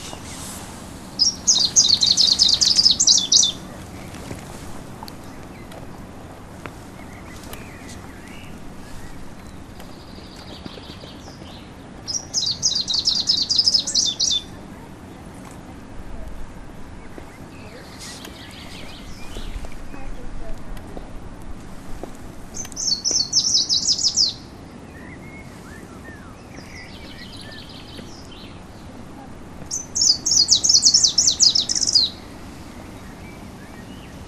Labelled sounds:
Greenish Warbler (Phylloscopus trochiloides)
- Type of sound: song
- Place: Helgoland, Germany
- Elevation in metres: 5
- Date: 2011-06-03 09:42